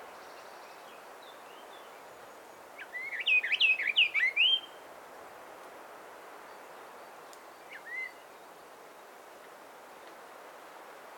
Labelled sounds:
Western Orphean Warbler (Curruca hortensis)
- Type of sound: song